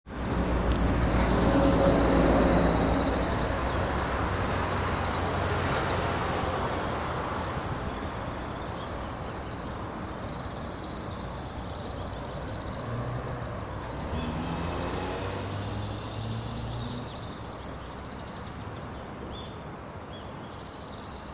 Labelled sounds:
Alpine Swift (Tachymarptis melba)
- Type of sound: flight call
- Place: Thessaloniki, Central Macedonia, Decentralized Administration of Macedonia and Thrace, Greece
- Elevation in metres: 0
- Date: 2019-06-27 09:00